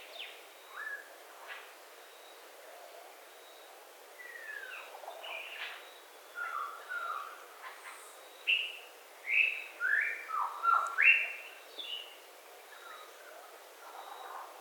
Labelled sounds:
Albert's Lyrebird (Menura alberti)
- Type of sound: song